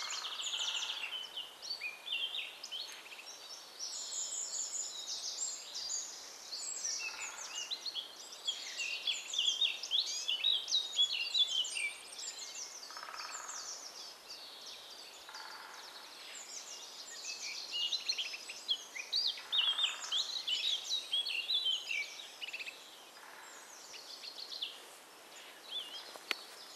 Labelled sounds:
Lesser Redpoll (Acanthis cabaret)